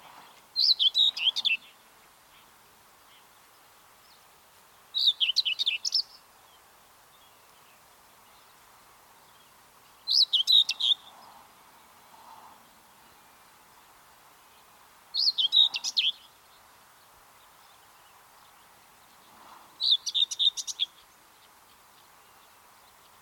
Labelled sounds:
Common Whitethroat (Curruca communis)
- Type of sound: song
- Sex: male
- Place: Biel-Benken, Arlesheim, Basel-Landschaft, Switzerland
- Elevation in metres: 320
- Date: 2021-06-15 08:45